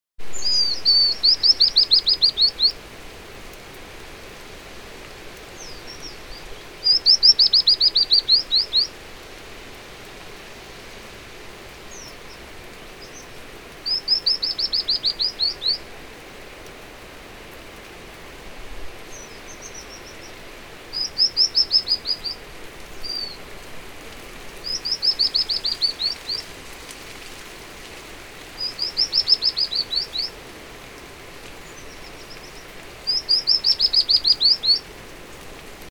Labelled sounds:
Tropical Gnatcatcher (Polioptila plumbea)
- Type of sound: song
- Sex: female, male
- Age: adult
- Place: Iguaí, Bahia, Brazil
- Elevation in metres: 950
- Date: 2020-08-05 09:00